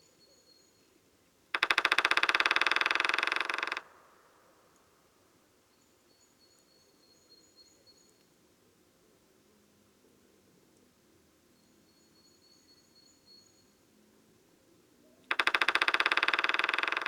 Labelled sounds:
White-backed Woodpecker (Dendrocopos leucotos)
- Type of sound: drumming
- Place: Penderi, Valles pagasts, Latvia
- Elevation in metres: 40
- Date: 2006-03-21 07:02